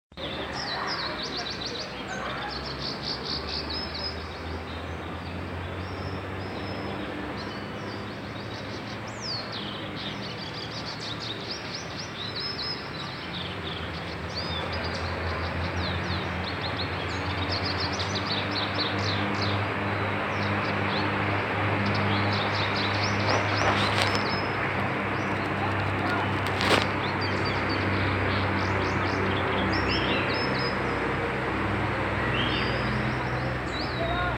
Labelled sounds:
Lesser Goldfinch (Spinus psaltria)
- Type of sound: song
- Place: UES Campus central, San Salvador, San Salvador, El Salvador
- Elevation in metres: 700
- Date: 2014-09-21 07:50